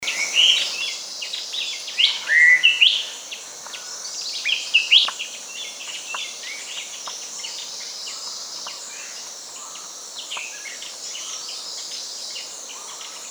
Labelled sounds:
Lesser Racket-tailed Drongo (Dicrurus remifer)
- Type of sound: call, song
- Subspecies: peracensis
- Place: east of Ho Tuyen Lam Lake, Dalat Plateau, Lam Ha District, Lâm Đồng, Vietnam
- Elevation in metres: 1500
- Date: 2014-03-04 10:24